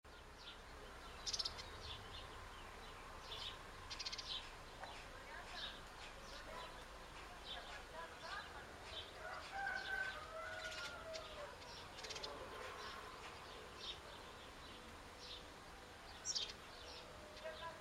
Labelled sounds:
Spotted Flycatcher (Muscicapa striata)
- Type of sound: song
- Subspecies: striata
- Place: Toky, Pidvolochys'kyi district, Ternopil's'ka oblast, Ukraine
- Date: 2019-06-12 14:44